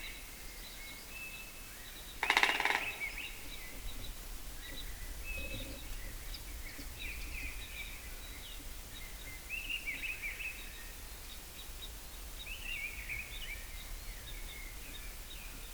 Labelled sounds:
Great Spotted Woodpecker (Dendrocopos major)
- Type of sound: drumming